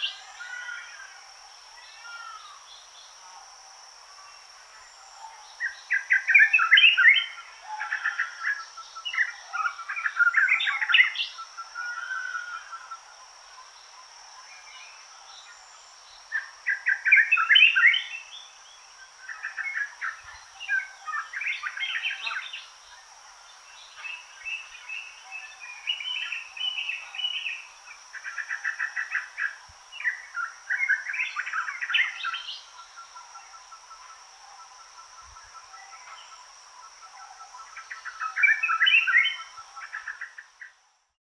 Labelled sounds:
Little Greenbul (Eurillas virens)